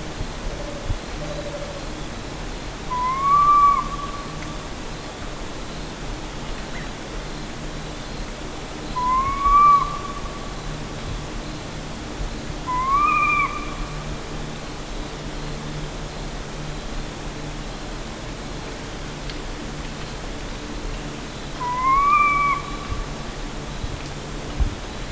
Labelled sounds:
Northern Saw-whet Owl (Aegolius acadicus)
- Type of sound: call